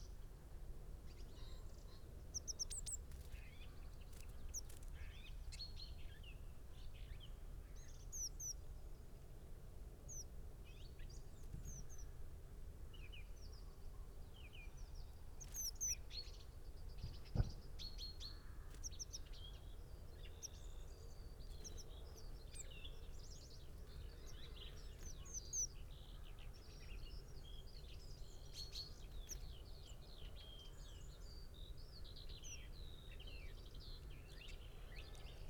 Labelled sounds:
Eurasian Blue Tit (Cyanistes caeruleus)
- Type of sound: call
- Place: Ryedale District (near West Heslerton), North Yorkshire, England, United Kingdom
- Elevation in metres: 170
- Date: 2016-04-04 06:42
- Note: Blue tit call ... not filtered ... parabolic ... very quiet